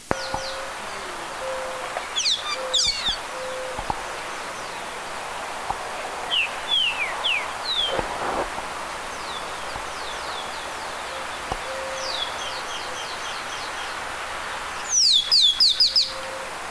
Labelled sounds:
Carib Grackle (Quiscalus lugubris)
- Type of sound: song
- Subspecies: inflexirostris
- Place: Castries, St. Lucia, St Lucia
- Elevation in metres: 45
- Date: 1994-04-23